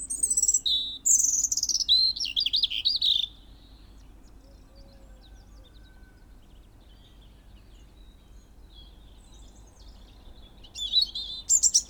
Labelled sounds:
European Robin (Erithacus rubecula)
- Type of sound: song